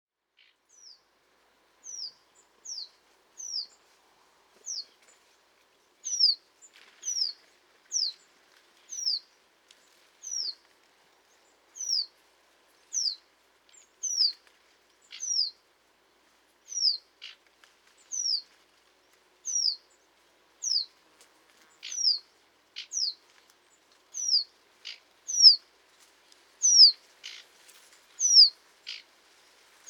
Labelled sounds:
Common Reed Bunting (Emberiza schoeniclus)
- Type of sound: alarm call
- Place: Ingelsby, Tibro Västra Götaland, Sweden
- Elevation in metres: 120
- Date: 2016-07-15 09:45